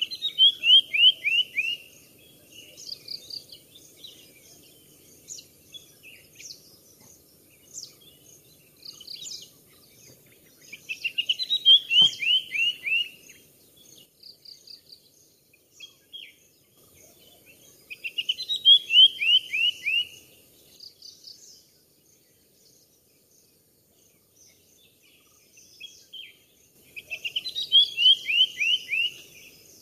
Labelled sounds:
Black-headed Cuckooshrike (Lalage melanoptera)
- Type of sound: song